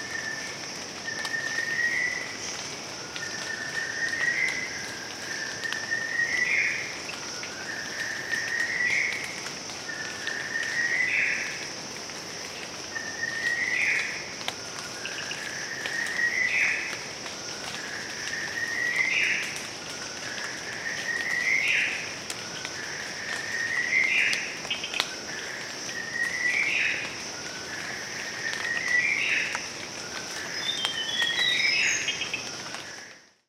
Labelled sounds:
Sri Lanka Spurfowl (Galloperdix bicalcarata)
- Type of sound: song
- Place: Sinharaja Forest Reserve, Sri Lanka
- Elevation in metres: 650
- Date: 2014-05-29 07:30